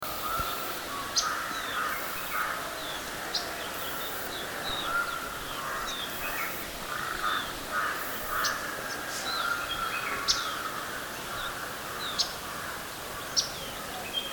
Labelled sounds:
Tickell's Leaf Warbler (Phylloscopus affinis)
- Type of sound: call
- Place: Ooty, Tamil Nadu, India
- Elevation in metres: 2250
- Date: 2010-01-20